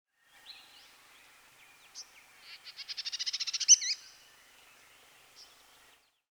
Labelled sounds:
Collared Falconet (Microhierax caerulescens)
- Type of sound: call
- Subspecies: burmanicus
- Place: Tambon Ban Luang, Amphoe Chom Thong, Chang Wat Chiang Mai, Thailand
- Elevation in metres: 600
- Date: 2016-03-01 07:30
- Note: Bird calling when perched, just after exiting sleeping tree